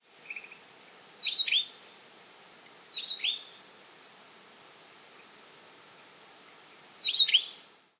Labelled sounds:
Pine Grosbeak (Pinicola enucleator)
- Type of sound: flight call
- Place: Degersjön, Umeå Municipality, Västerbottens län, Sweden
- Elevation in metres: 50
- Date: 2022-10-18 08:00